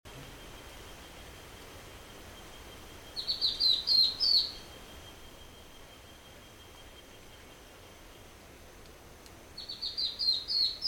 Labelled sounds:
Black-throated Antbird (Myrmophylax atrothorax)
- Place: PNN Chiribiquete, cunaré- Amú, Colombia
- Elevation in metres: 350
- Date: 2001-01-02